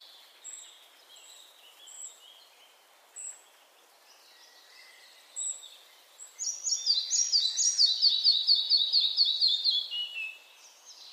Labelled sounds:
Red-breasted Flycatcher (Ficedula parva)
- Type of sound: song
- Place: Lübeck, Schleswig-Holstein, Germany
- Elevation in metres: 20
- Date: 2015-05-28 12:00